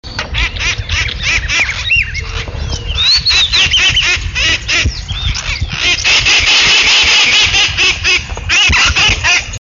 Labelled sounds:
Red-masked Parakeet (Psittacara erythrogenys)
- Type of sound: call
- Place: Quebrada Frejolillo - Piura, Peru
- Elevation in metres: 600
- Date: 2007-01-12 8:00